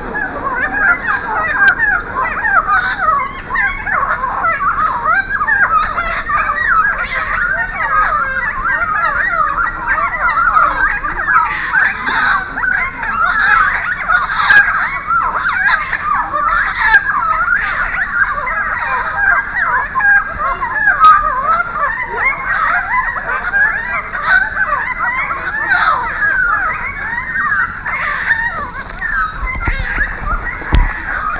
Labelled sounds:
Helmeted Friarbird (Philemon buceroides)
- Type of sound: song